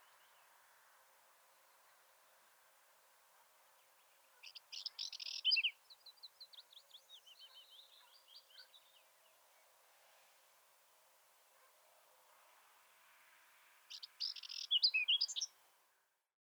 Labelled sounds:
Whinchat (Saxicola rubetra)
- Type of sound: song